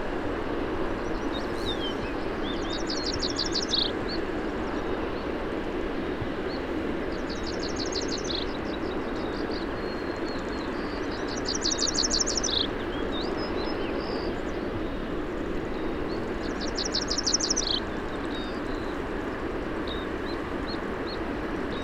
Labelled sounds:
Lazuli Bunting (Passerina amoena)
- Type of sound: song